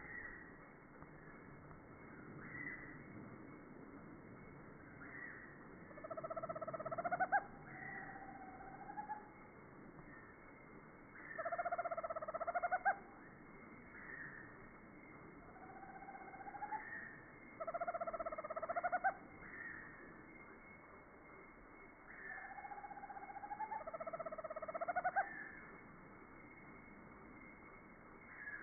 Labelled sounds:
Tropical Screech Owl (Megascops choliba)
- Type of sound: song